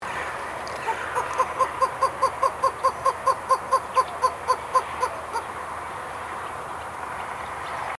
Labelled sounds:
Greater Roadrunner (Geococcyx californianus)
- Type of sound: call
- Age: adult
- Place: Yuma East Wetlands, Yuma, Arizona, United States
- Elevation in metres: 40
- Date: 2023-05-17 06:00
- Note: About 5m away in cottonwood/mesquite dominated restoration area